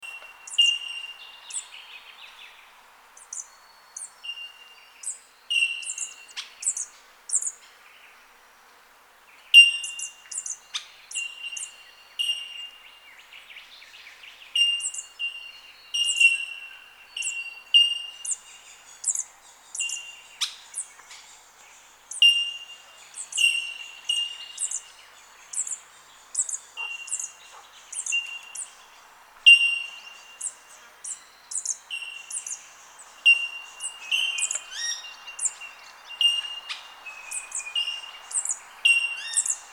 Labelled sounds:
Bell Miner (Manorina melanophrys)
- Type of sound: call, song
- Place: Yea Wetlands, Victoria, Australia
- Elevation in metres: 170
- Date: 2015-10-13 12:09